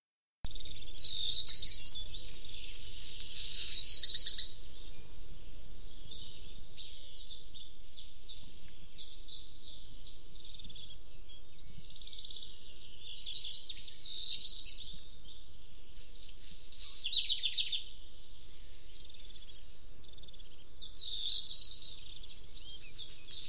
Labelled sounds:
Black Redstart (Phoenicurus ochruros)
- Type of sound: song
- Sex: male
- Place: Franchard, Fontainebleau, Seine-et-Marne, Île-de-France, France
- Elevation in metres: 140
- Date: 1990-04-29 06:30
- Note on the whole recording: Natural habitat : sandstone rocks in the Forest of Fontainebleau Recorded with SONY TCD10 (DAT) & Telinga